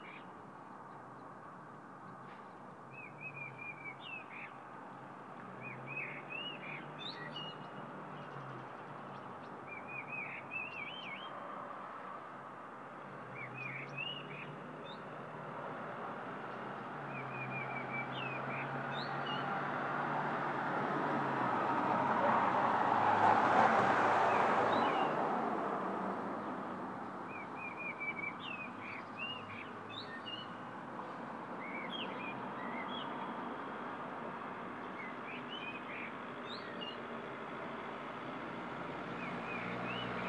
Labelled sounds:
Common Blackbird (Turdus merula)